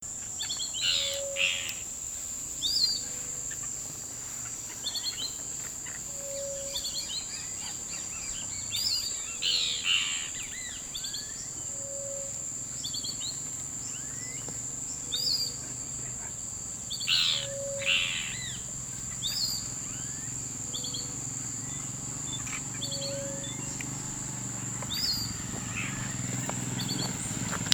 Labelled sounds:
Blackish Antbird (Cercomacroides nigrescens)
- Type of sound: call
- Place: Vereda La Palestina, Villa Garzón, Putumayo, Colombia
- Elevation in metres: 340
- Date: 2017-11-13 10:30
- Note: Macho y hembra forrajeando